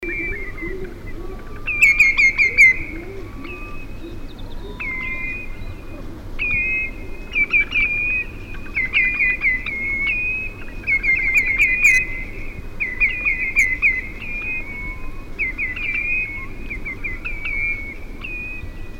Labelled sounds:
Common Greenshank (Tringa nebularia)
- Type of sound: call
- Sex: male
- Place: Dervaig, Argyll and Bute, Scotland, United Kingdom
- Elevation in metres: 0
- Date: 2009-04-19
- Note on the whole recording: Greenshank soundscape ... parabolic